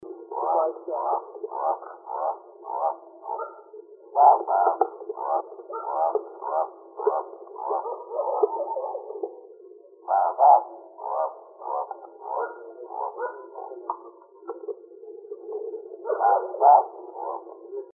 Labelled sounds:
Mantanani Scops Owl (Otus mantananensis)
- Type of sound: call
- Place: Caba Island, Puerto Princesa, Palawan, MIMAROPA, Philippines
- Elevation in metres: 10
- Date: 2019-10-06 18:30